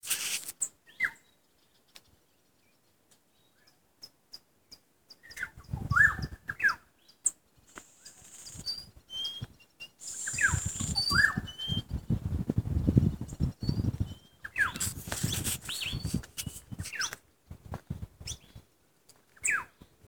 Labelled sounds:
Black-headed Oriole (Oriolus larvatus)
- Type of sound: song
- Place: Addo Elephant National Park, Western District, Eastern Cape, South Africa
- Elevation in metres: 220
- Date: 2014-07-26 07:00